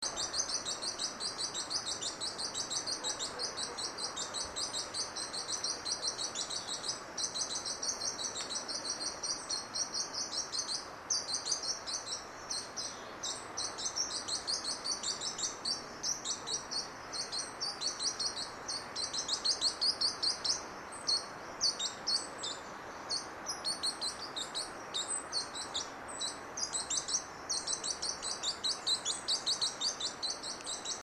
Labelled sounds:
Thorn-tailed Rayadito (Aphrastura spinicauda)
- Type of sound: alarm call
- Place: Cerro Nielol, Temuco, IX Region, Chile
- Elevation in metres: 117
- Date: 2012-06-30 11:00